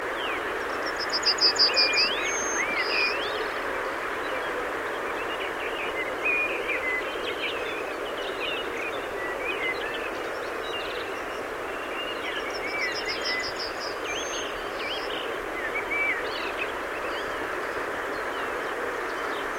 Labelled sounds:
Yellowhammer (Emberiza citrinella)
- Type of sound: song
- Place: Pyrénées National Park (near Arbéost), Hautes-Pyrénées, Midi-Pyrénées, France
- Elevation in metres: 1400
- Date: 2019-03-28 08:00